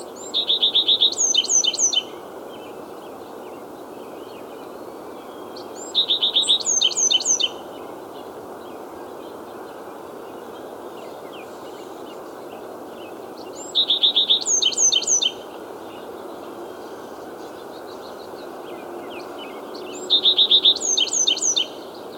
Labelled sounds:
Bewick's Wren (Thryomanes bewickii)
- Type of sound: song